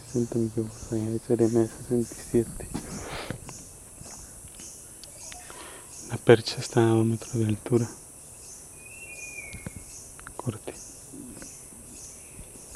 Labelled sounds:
Long-billed Hermit (Phaethornis longirostris)
- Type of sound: song